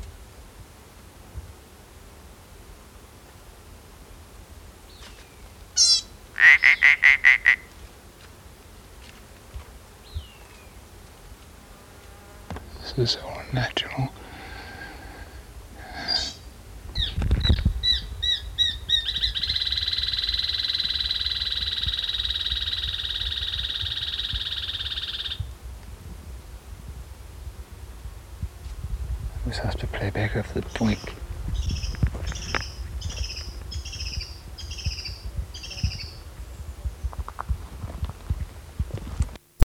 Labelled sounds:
Brown-rumped Tapaculo (Scytalopus latebricola)
- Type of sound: call, song
- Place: Magdalena: San Lorenzo ridge, Sierra Nevada de Santa Marta, Colombia
- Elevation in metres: 2600
- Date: 2007-02-12 08:15
- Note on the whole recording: First 90 s (brzk calls) natural, rest (song) after playback. Humid forest. Krabbe (2008) cut 14. Tape reference: A 336-357, -360